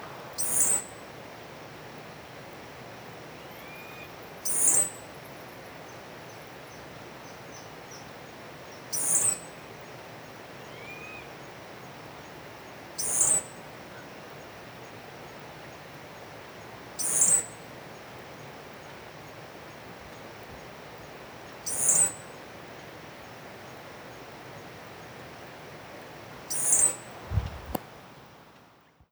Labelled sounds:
Uniform Finch (Haplospiza unicolor)
- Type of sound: song
- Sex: male
- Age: adult
- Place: Nova Friburgo, Rio de Janeiro, Brazil
- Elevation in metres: 950
- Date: 2023-01-02 17:05